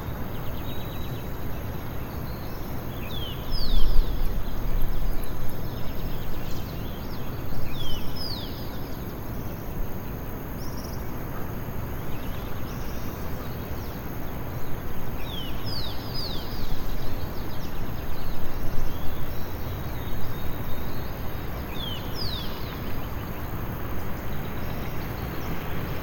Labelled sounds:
Rufous-collared Sparrow (Zonotrichia capensis)
- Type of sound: song